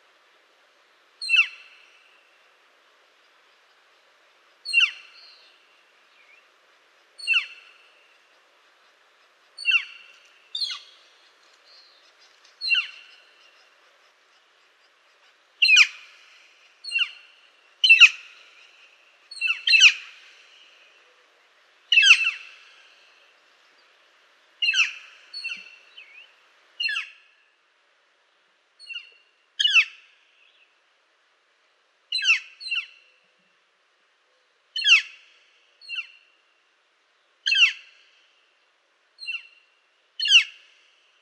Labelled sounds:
Northern Flicker (Colaptes auratus)